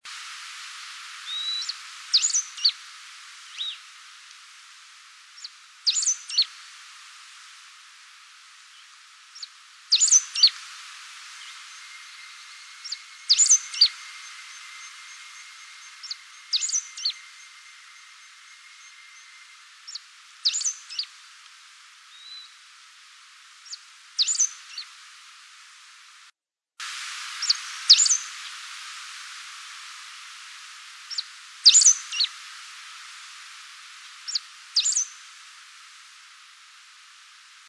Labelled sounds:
Serra Finch (Embernagra longicauda)
- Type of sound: song
- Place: Serra da Canastra, Minas Gerais, Brazil
- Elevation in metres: 1500
- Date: 1999-10-19 00:00